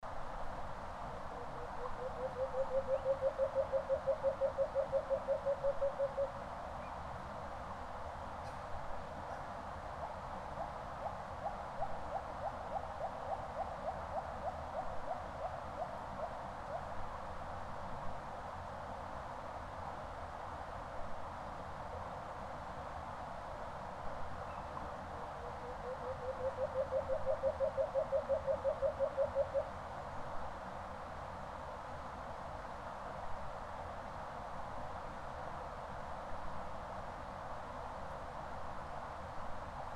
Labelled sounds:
Black-throated Huet-huet (Pteroptochos tarnii)
- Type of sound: song
- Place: Ruta 150 (near Penco), Concepcion, Región del Bío Bío, Chile
- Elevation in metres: 60
- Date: 2014-07-20 16:00